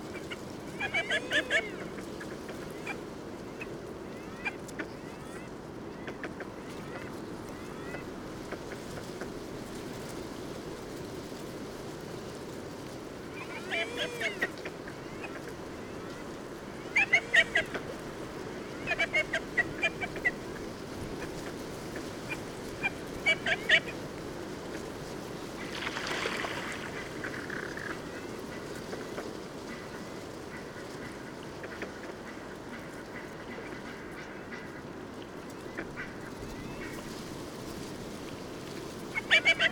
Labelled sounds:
Common Pochard (Aythya ferina)